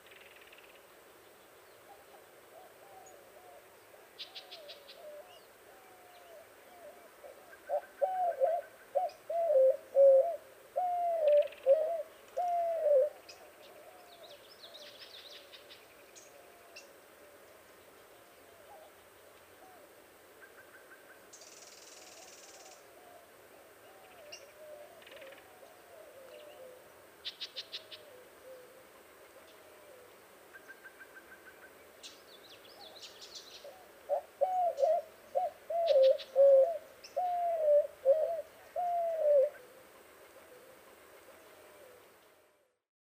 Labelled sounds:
White-winged Dove (Zenaida asiatica)
- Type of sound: song